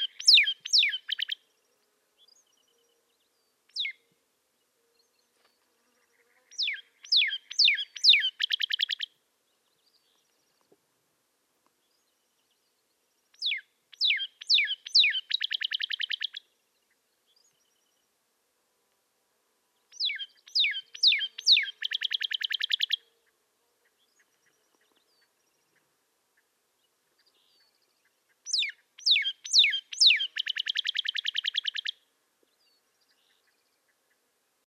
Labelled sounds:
Northern Cardinal (Cardinalis cardinalis)
- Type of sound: song